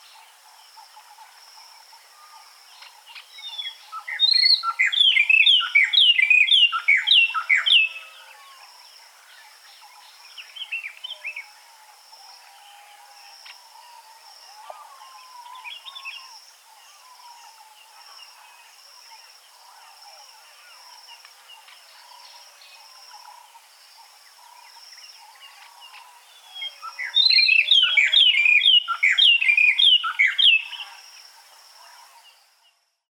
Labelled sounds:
White-browed Robin-Chat (Cossypha heuglini)
- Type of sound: song